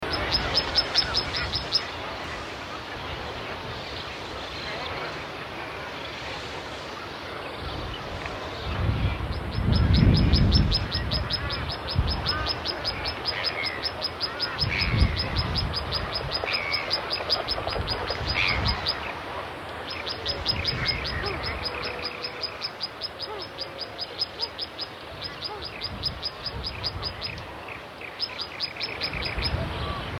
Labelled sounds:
Karoo Prinia (Prinia maculosa)
- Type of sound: call
- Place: Rondevlei Nature Reserve, Capetown, Western Cape, South Africa
- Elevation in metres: 9
- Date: 2003-09-23